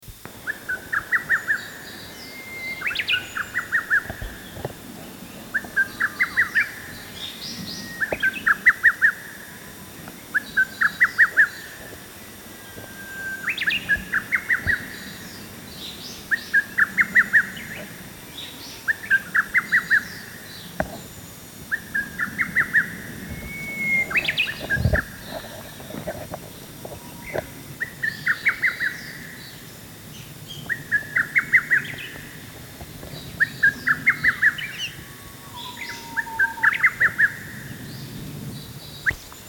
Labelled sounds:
Lesser Cuckoo (Cuculus poliocephalus)
- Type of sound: song
- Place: Hattasan, Shizuoka Prefecture, Honshu, Japan
- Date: 1996-01-06